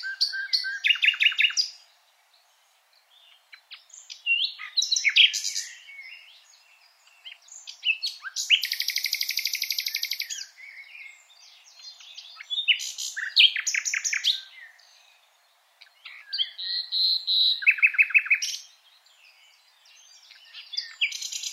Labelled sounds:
Common Nightingale (Luscinia megarhynchos)
- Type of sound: song